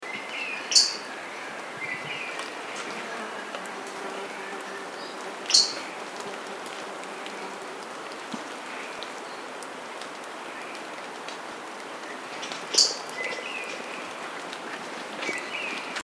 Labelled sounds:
Lesser Melampitta (Melampitta lugubris)
- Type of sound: call
- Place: Papua Barat, nr top of Baliem Valley, Lake Habbema trek, Indonesia
- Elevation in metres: 3300
- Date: 2013-07-22 07:41